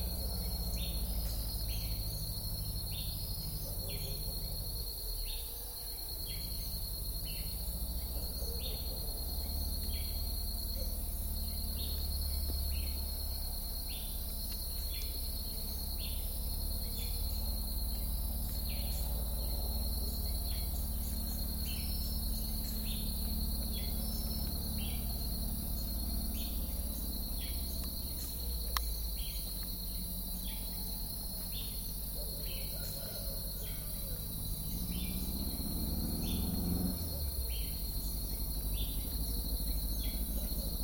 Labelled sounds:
Ruby-crowned Tanager (Tachyphonus coronatus)
- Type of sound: song